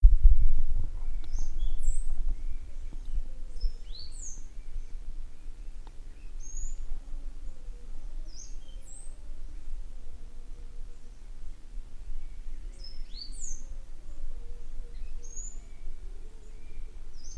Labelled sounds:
Grey-browed Brushfinch (Arremon assimilis)
- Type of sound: song
- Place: Floresta de la sabana, Cerros de Torca, La Calera, Cundinamarca, Colombia
- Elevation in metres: 3100
- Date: 2017-12-12 09:00